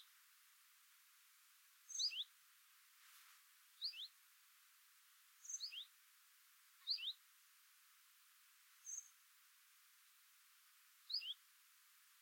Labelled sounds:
Common Chiffchaff (Phylloscopus collybita)
- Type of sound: call